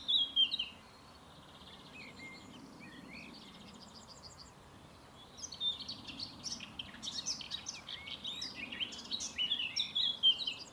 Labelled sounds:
Eurasian Blackcap (Sylvia atricapilla)
- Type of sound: song